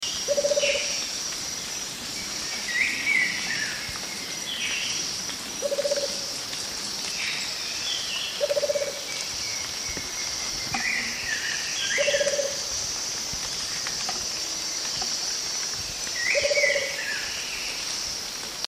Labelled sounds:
Rufous-capped Motmot (Baryphthengus ruficapillus)
- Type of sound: song
- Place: Juiz de Fora, Minas Gerais, Brazil
- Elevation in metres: 700
- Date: 2012-11-03 07:00